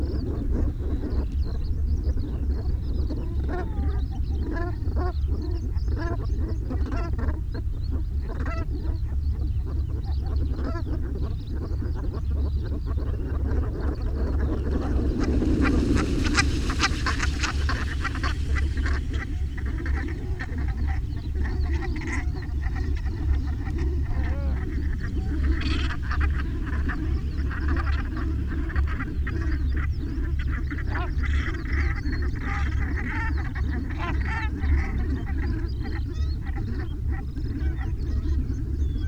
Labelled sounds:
Brant Goose (Branta bernicla)
- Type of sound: call, flight call
- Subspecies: bernicla
- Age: adult, juvenile
- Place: Plage des Gougins (near Saint-Marcouf), Manche, Normandy, France
- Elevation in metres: 0
- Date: 2024-03-06 11:35